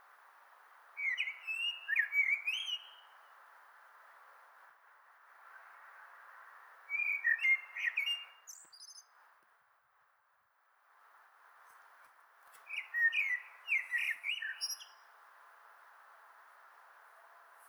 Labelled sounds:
Common Blackbird (Turdus merula)
- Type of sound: song